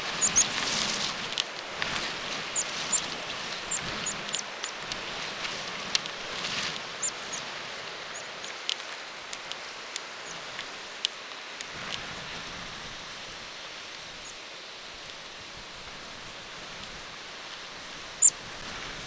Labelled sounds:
Meadow Pipit (Anthus pratensis)
- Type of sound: call
- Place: Nynäshamn, Stockholms län, Sweden
- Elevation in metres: 30
- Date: 2017-10-04 12:00
- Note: Lots of Meadow pipits migrating in vicinity